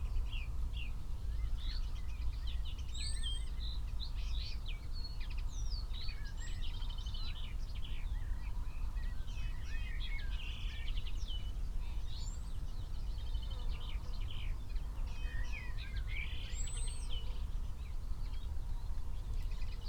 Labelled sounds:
Song Thrush (Turdus philomelos)
- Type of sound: song